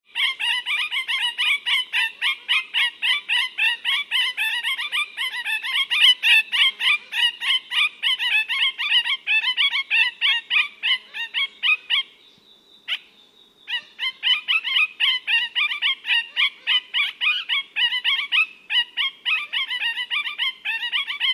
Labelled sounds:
Horned Parakeet (Eunymphicus cornutus)
- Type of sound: call
- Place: Les Grandes Fongeres, Farino, New Caledonia, France
- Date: 2009-07-04
- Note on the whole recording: call from a par